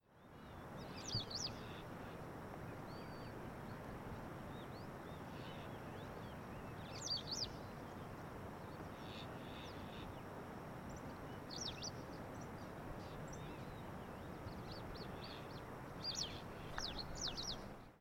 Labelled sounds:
Mekong Wagtail (Motacilla samveasnae)
- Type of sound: call
- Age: adult
- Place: Kracheh, Kratié Province, Cambodia
- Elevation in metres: 20
- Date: 2019-12-22 07:00
- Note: One of two birds on wet, shallow sandbars and calling from ground and then one perched up on bush, continuing to call